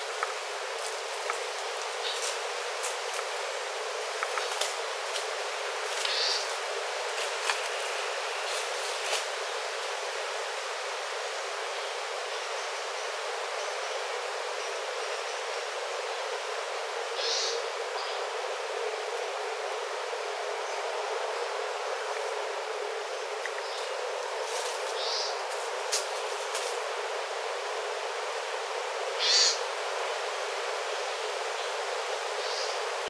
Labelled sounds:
Broad-billed Flycatcher (Myiagra ruficollis)
- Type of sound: song